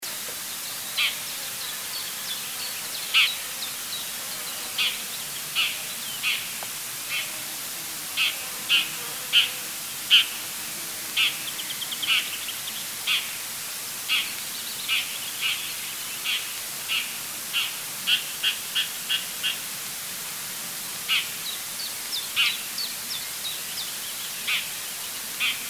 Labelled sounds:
Red-backed Shrike (Lanius collurio)
- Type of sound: call
- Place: Hallands Väderö, Sweden
- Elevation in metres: 5
- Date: 2016-05-18 15:42